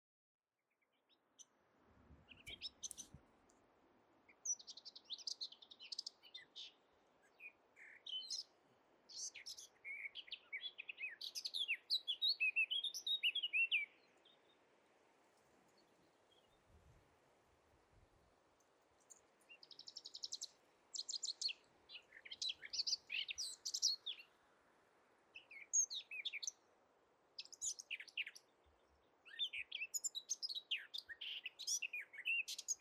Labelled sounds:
Eurasian Blackcap (Sylvia atricapilla)
- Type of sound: song
- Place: Nes, Ringsaker, County of Hedmark, Norway
- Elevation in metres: 260
- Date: 2017-06-18 13:26